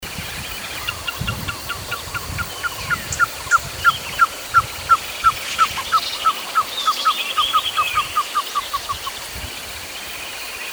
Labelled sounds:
Lesser Coucal (Centropus bengalensis)
- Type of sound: call
- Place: Cat Tien - grassland area, Vietnam
- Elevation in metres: 120
- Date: 2018-03-23 07:30
- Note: In tall grass next to stubble field